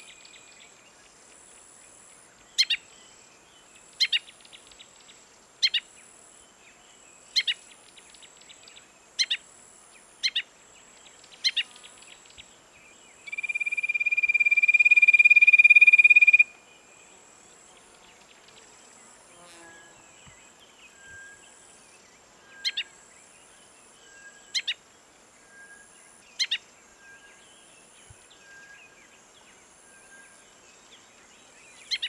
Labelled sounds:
Trilling Cisticola (Cisticola woosnami)